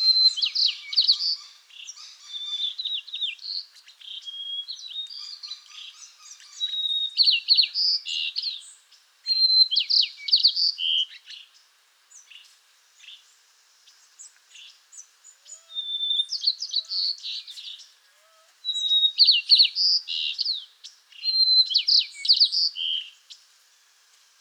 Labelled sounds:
White-crowned Sparrow (Zonotrichia leucophrys)
- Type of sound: song